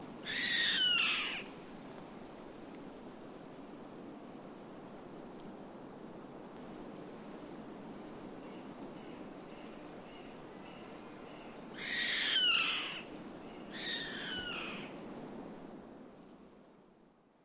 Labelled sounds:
Chimango Caracara (Milvago chimango)
- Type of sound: call
- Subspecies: temucoensis
- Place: Parque Nacional Chiloe, Chiloe, X Región, Chile
- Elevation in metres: 10
- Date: 2019-10-22 12:30